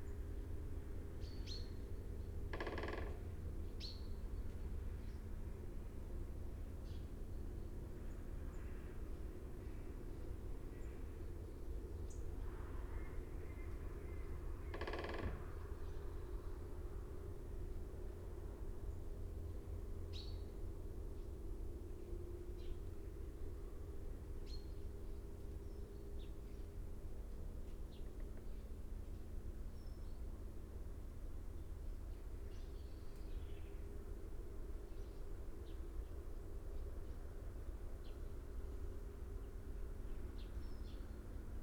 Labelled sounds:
Great Spotted Woodpecker (Dendrocopos major)
- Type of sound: drumming